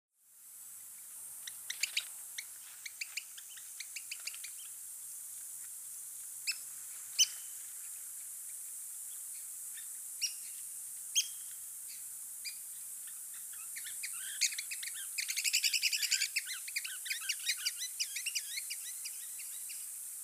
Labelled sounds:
Red-cockaded Woodpecker (Leuconotopicus borealis)
- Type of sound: call, flight call
- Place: St. Sebastian River Preserve SP, Brevard County, Florida, United States
- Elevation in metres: 10
- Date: 2015-07-26 11:11
- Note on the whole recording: calls mostly from two individual among 1/2 dozen moving through forest. called in flight a number of times